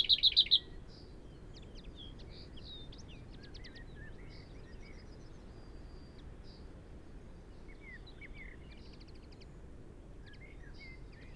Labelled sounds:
Lesser Whitethroat (Curruca curruca)
- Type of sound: song